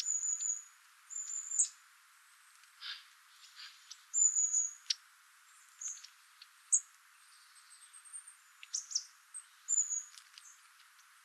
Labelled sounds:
Long-tailed Tit (Aegithalos caudatus)